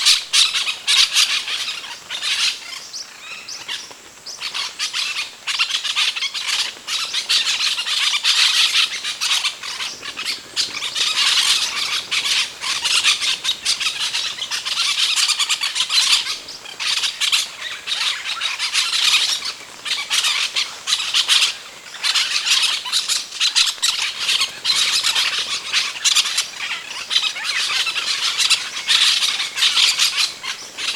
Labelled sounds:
Brown-throated Parakeet (Eupsittula pertinax)
- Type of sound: song